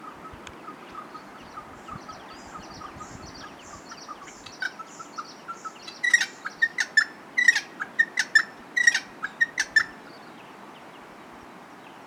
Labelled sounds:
Western Wattlebird (Anthochaera lunulata)
- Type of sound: song
- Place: Redgate Rd, Shire of Augusta-Margaret River, Western Australia, Australia
- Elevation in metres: 20
- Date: 2018-09-03 07:00
- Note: Birds calling around dawn